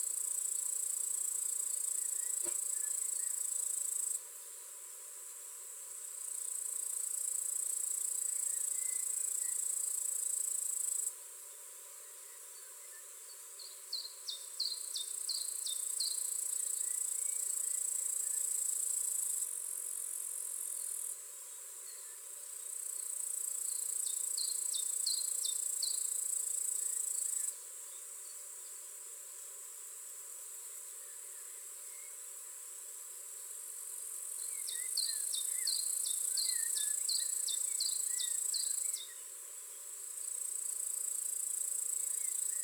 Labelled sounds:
Common Chiffchaff (Phylloscopus collybita)